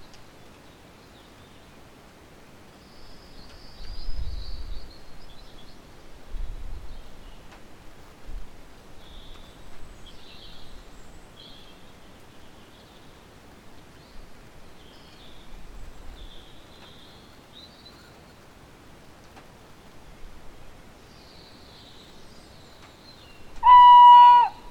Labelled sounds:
Tawny Owl (Strix aluco)
- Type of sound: song